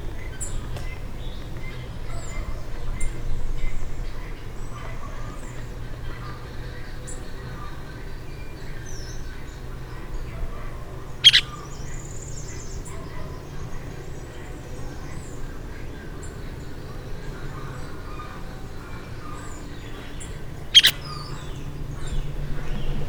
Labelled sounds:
White-spotted Woodpecker (Veniliornis spilogaster)
- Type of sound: call